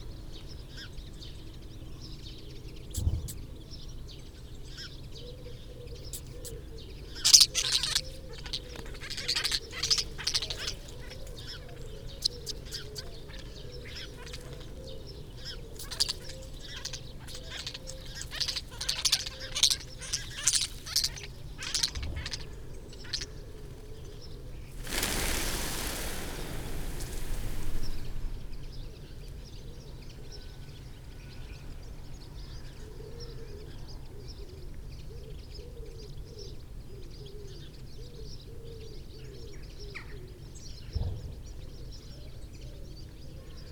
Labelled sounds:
Common Starling (Sturnus vulgaris)
- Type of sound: call